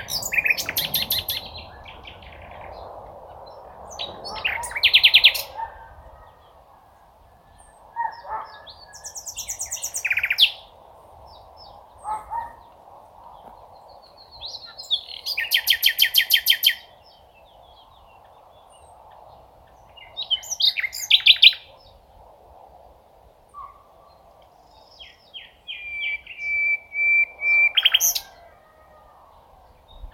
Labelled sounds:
Common Nightingale (Luscinia megarhynchos)
- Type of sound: song